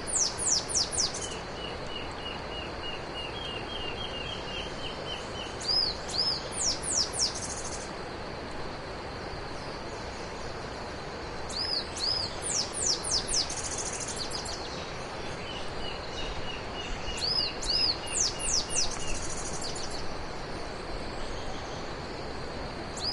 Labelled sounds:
Tricolored Brushfinch (Atlapetes tricolor)
- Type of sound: song